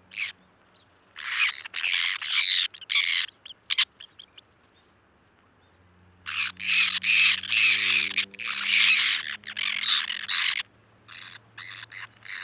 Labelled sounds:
Black Tern (Chlidonias niger)
- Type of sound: call